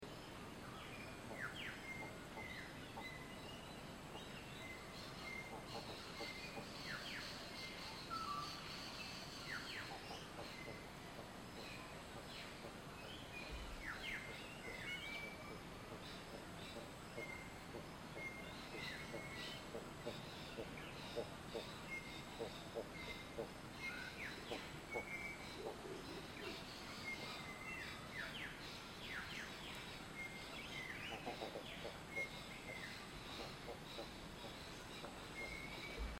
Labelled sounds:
Australian Brushturkey (Alectura lathami)
- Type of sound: call
- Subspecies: lathami
- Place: Tweed Heads South, New South Wales, Australia
- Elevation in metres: 0
- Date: 2015-01-01 07:00
- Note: A bird making a low honking sound as it works its mound and then walks away down a path